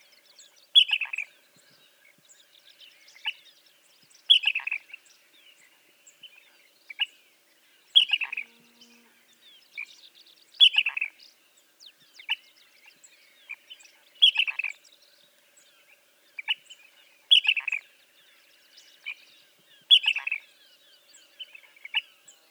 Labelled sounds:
Ash-throated Flycatcher (Myiarchus cinerascens)
- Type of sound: dawn song